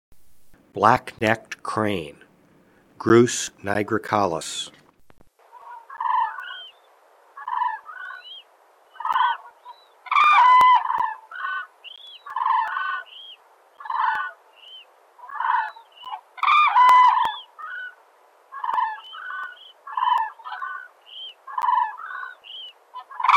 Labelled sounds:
Black-necked Crane (Grus nigricollis)
- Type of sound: call
- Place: Phobjika Valley, Central Bhutan, Bhutan
- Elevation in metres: 2900
- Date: 2007-03-26